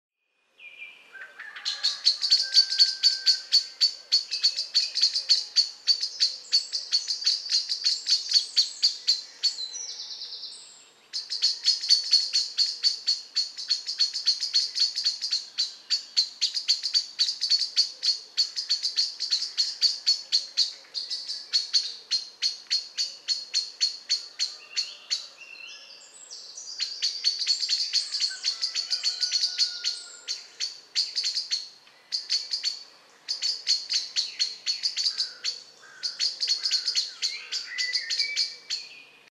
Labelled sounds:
Common Blackbird (Turdus merula)
- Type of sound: call
- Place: Boortmeerbeek, Vlaams-Brabant, Vlaanderen, Belgium
- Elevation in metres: 10
- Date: 2017-07-16 6:00